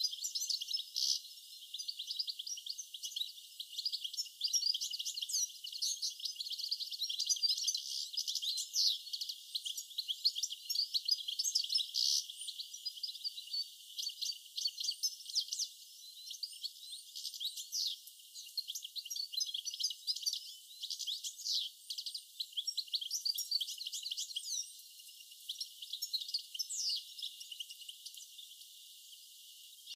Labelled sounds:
European Goldfinch (Carduelis carduelis)